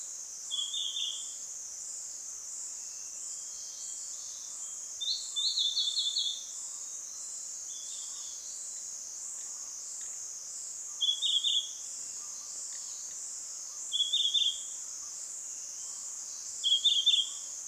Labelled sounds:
White-spectacled Warbler (Phylloscopus intermedius)
- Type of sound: call, song
- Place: Mount Lang Biang, Lạc Dương, Lâm Đồng, Vietnam
- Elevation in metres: 2000
- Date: 2023-02-11 09:30